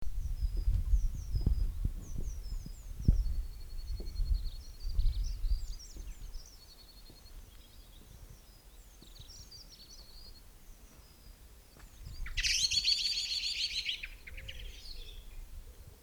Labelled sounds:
Common Blackbird (Turdus merula)
- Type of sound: alarm call
- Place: North Norfolk District (near Holt), Norfolk, England, United Kingdom
- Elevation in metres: 60
- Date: 2015-03-27 13:00